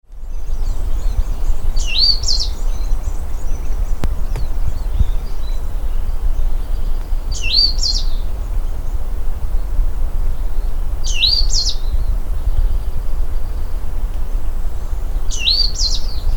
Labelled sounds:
Grey-eared Brushfinch (Atlapetes melanolaemus)
- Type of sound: song
- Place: Wayqechas, Manu Road, Cusco, Peru
- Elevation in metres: 2900
- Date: 2008-11-30 5:15